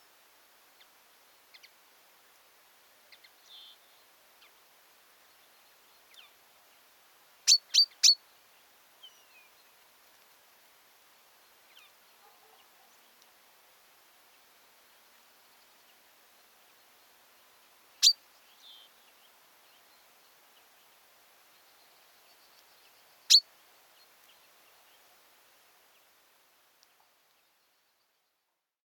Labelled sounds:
Common Chaffinch (Fringilla coelebs)
- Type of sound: call